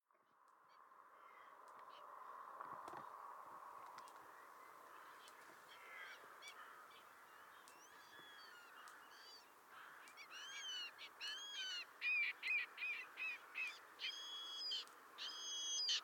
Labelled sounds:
Common Gull (Larus canus)
- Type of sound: call
- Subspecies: canus
- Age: adult
- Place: Ballycanavan, Waterford, County Waterford, Ireland
- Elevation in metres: 30
- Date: 2022-01-16 15:30
- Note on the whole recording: Calls from a discrete flock (# 40-50) of only Common Gull feeding on an agricultural field